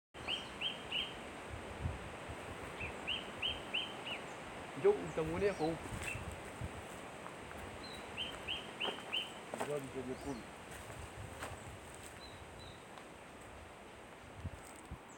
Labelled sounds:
Black-headed Apalis (Apalis melanocephala)
- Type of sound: song
- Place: Arusha National Park, Arusha, Tanzania
- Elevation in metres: 1600
- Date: 2019-02-07 09:45